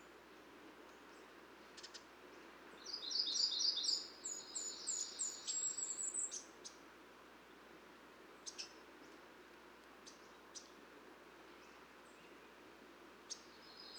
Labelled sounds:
Golden-crowned Kinglet (Regulus satrapa)
- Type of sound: song